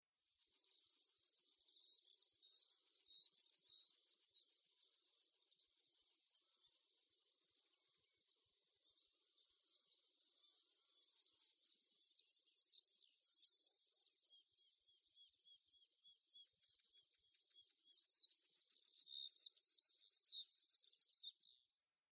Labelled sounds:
Common Blackbird (Turdus merula)